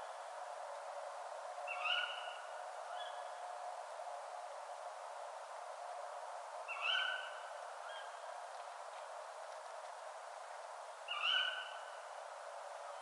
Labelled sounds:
Tawny Owl (Strix aluco)
- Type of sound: call